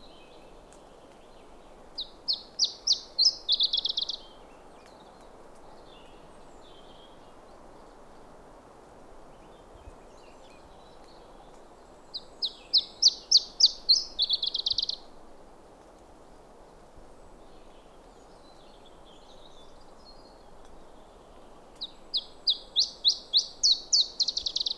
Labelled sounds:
Iberian Chiffchaff (Phylloscopus ibericus)
- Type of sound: song